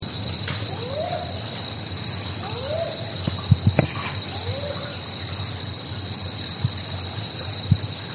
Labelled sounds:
Black-banded Owl (Strix huhula)
- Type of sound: call
- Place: Cañon Verde, Chuquisaca, Bolivia
- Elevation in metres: 1150
- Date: 1992-03-14 0:00
- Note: Certainty: 99%. Not seen. Full moon